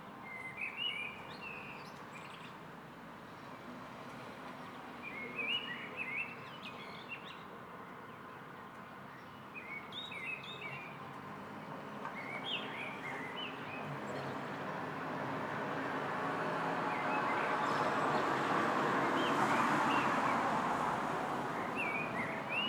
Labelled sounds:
Common Blackbird (Turdus merula)
- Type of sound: song